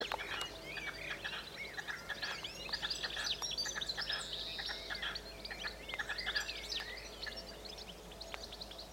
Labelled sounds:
Red-legged Partridge (Alectoris rufa)
- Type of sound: song
- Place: Axarquía (near Periana), Málaga, Andalucía, Spain
- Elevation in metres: 240
- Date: 2018-04-07 12:00